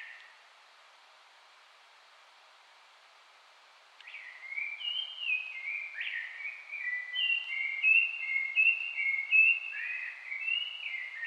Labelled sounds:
Rufous-bellied Thrush (Turdus rufiventris)
- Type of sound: song